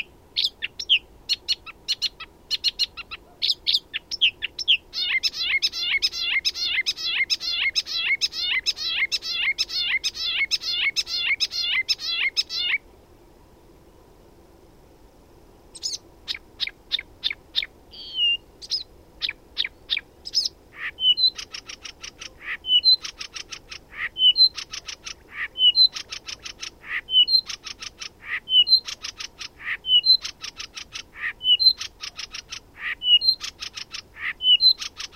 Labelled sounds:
Blyth's Reed Warbler (Acrocephalus dumetorum)
- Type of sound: song